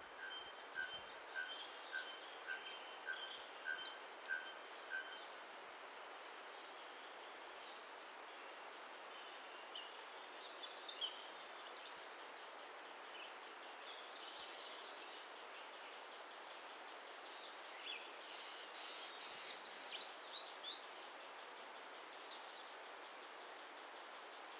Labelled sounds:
Rufous-tailed Antbird (Drymophila genei)
- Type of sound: song